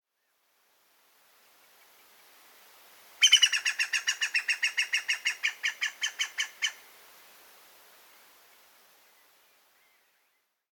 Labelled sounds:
Iberian Green Woodpecker (Picus sharpei)
- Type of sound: call
- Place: Valle del Guadiato (near Villaviciosa de Córdoba), Córdoba, Andalucía, Spain
- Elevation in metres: 320
- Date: 2022-05-27